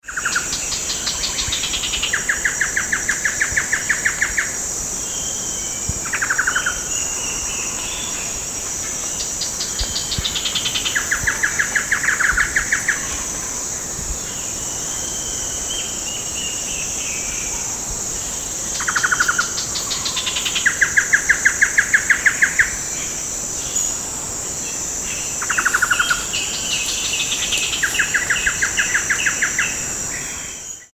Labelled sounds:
Chattering Gnatwren (Ramphocaenus sticturus)
- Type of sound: song
- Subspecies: obscurus
- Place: Amazon Manu Lodge, Madre de Dios, Peru
- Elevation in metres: 260
- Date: 2011-10-12 7:23